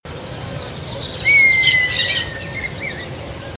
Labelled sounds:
Savanna Hawk (Buteogallus meridionalis)
- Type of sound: song
- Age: adult
- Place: Santa Rita do Novo Destino, Goiás, Chácara Jayrson, Brazil
- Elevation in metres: 500
- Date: 2020-07-15 7:09